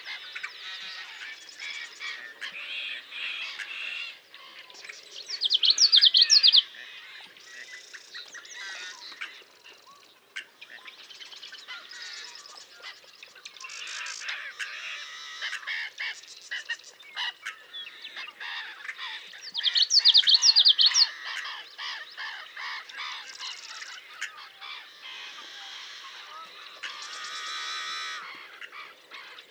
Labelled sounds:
Common Yellowthroat (Geothlypis trichas)
- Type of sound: song